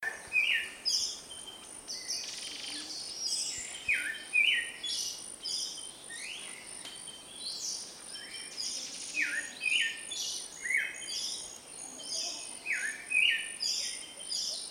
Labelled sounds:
Sao Tome Thrush (Turdus olivaceofuscus)
- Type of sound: song
- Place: Caué, São Tomé, Sao Tome
- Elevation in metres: 100
- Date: 2016-08-06 14:22